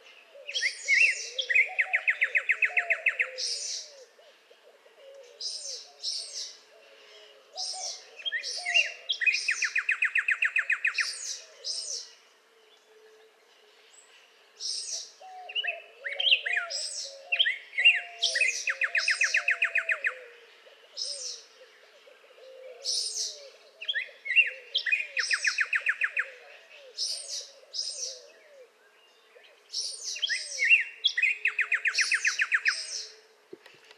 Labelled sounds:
Yellow Grosbeak (Pheucticus chrysopeplus)
- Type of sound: song